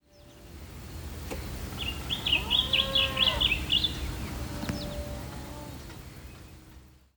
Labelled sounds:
Blue Grosbeak (Passerina caerulea)
- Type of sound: song
- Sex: male
- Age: adult
- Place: Corner of NE 90th Ave & NE 170th St, Stafford County, Kansas, United States
- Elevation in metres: 550
- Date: 2023-08-22 8:19
- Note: natural vocalization from a cattail wet marsh edge